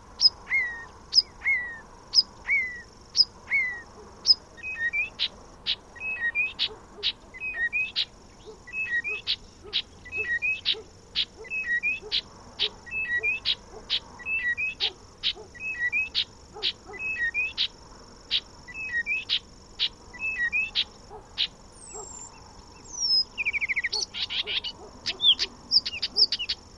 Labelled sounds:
Blyth's Reed Warbler (Acrocephalus dumetorum)
- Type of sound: song